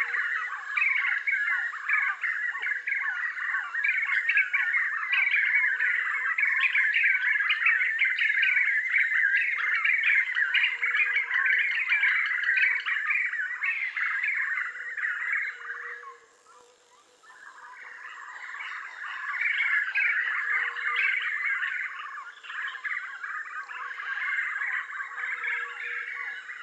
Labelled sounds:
Black-fronted Nunbird (Monasa nigrifrons)